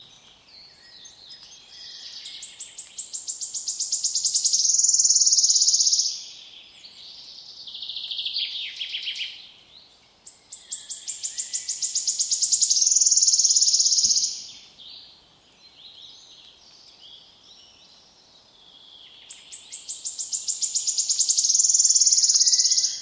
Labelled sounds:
Wood Warbler (Phylloscopus sibilatrix)
- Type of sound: song
- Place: Vouillé, Vienne, Nouvelle-Aquitaine, France
- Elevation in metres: 140
- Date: 2017-05-07 14:00